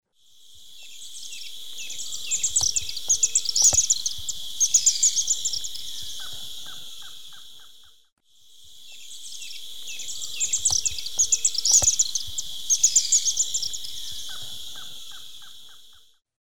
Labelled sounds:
Pale-rumped Swift (Chaetura egregia)
- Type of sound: flight call, flight calls
- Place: San Martín: Upaquihua, ca. 27 km S of Tarapoto, Peru
- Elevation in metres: 320
- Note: Moore et al. 2013: Bird Sounds of Ecuador DVD Elevation approximate. Looped once